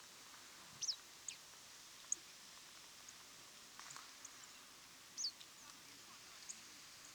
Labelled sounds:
Pallas's Reed Bunting (Emberiza pallasi)
- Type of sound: call
- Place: Argalant, Töv, Mongolia
- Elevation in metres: 1200
- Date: 2022-09-10 08:00